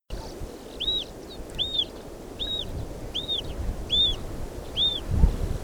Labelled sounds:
Ruff (Calidris pugnax)
- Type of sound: call
- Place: Vadsø, Finnmark, Norway
- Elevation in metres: 30
- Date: 2015-07-06 16:00